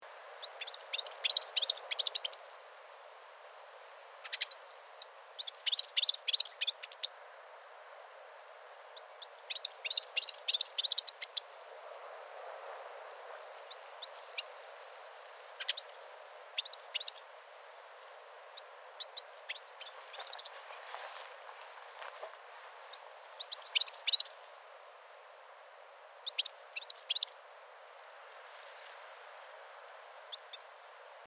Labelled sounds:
Five-striped Sparrow (Amphispizopsis quinquestriata)
- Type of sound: call
- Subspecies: septentrionalis
- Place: California Gulch, Santa Cruz Co., Arizona, United States
- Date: 2009-05-21 16:30
- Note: series of chatter calls given after an agressive intraspecific encounter